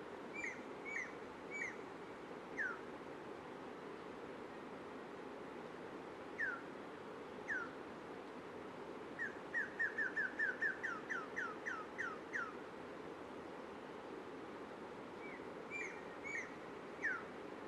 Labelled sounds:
Scarlet-rumped Cacique (Cacicus microrhynchus)